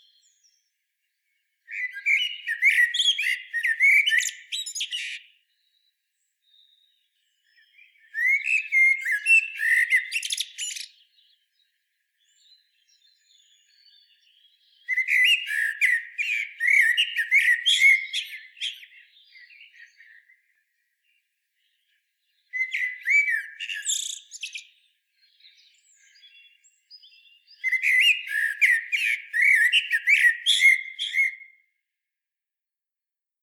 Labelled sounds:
Common Blackbird (Turdus merula)
- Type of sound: song